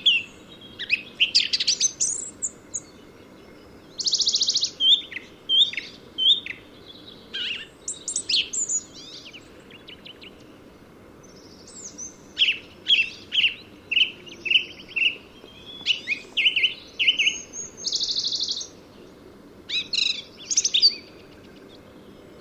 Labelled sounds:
Song Thrush (Turdus philomelos)
- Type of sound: song